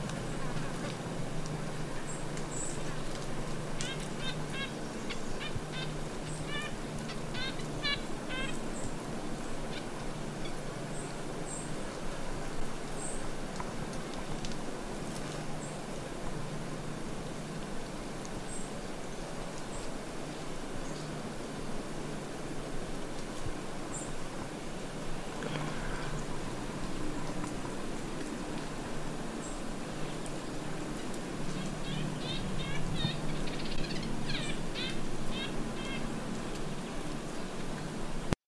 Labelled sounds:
Red-breasted Nuthatch (Sitta canadensis)